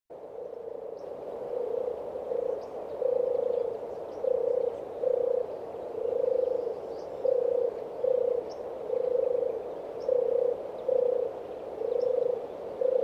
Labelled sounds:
European Turtle Dove (Streptopelia turtur)
- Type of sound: song
- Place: loma del acebuchal, sevilla, andalucía, Spain
- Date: 2015-05-23